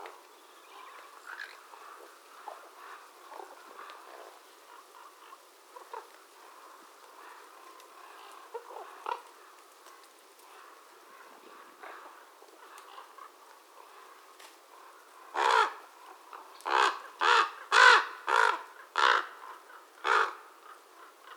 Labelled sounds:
Northern Raven (Corvus corax)